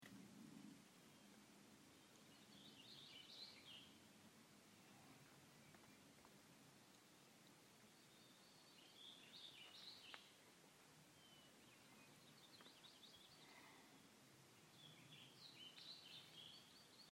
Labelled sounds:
Warbling Vireo (Vireo gilvus)
- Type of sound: song
- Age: adult
- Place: Santa Fe, Santa Fe County, New Mexico, United States
- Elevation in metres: 2700
- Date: 2019-07-01 15:00